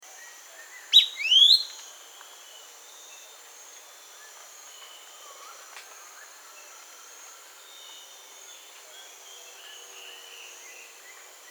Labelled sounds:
Fuscous Flycatcher (Cnemotriccus fuscatus)
- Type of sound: song
- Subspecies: duidae
- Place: Peru Allpahuayo-Mishana Reserve, Loreto, Peru
- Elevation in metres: 120
- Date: 2009-12-29 05:50